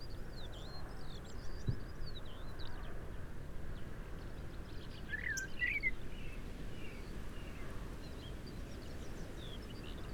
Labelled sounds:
Common Blackbird (Turdus merula)
- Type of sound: song